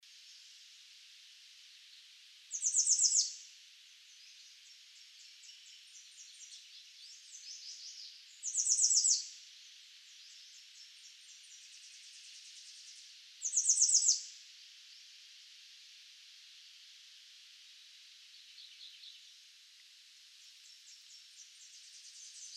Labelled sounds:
American Redstart (Setophaga ruticilla)
- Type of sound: song
- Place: Tupper Road 201, Peace River, British Columbia, Canada
- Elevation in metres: 900
- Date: 2014-06-14 08:32
- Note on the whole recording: Young male (one-year-old) individual No 2 recorded today; 15 second interval removed at 0:26